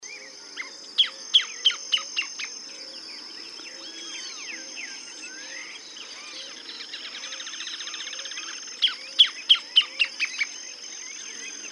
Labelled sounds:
Greater Thornbird (Phacellodomus ruber)
- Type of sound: song
- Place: Passo do Lontra, Pantanal de Miranda, MS, Brazil
- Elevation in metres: 90
- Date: 2000-01-14 06:25
- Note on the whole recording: two birds in low bushes in dried up wetland